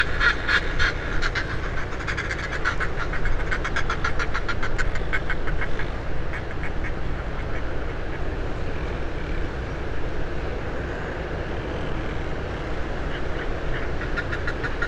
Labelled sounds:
Northern Fulmar (Fulmarus glacialis)
- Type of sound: call
- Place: Tory Island, County Donegal, County Donegal, Ireland
- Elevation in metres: 10
- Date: 2021-06-05 13:00